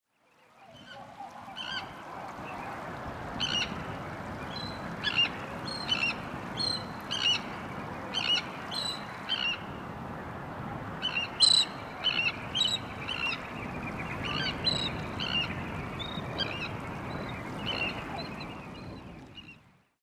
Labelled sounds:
Sandwich Tern (Thalasseus sandvicensis)
- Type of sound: flight call
- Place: Dawlish Warren National Nature Reserve, Devon, United Kingdom
- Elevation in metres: 0
- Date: 2016-07-31 17:30
- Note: habitat: beach behaviour: adult and juvenile birds flying towards land